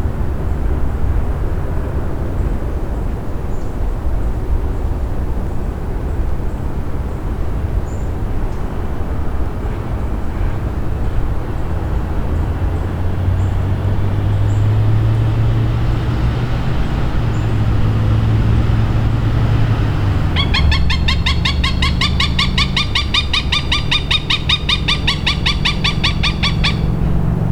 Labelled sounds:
Cooper's Hawk (Accipiter cooperii)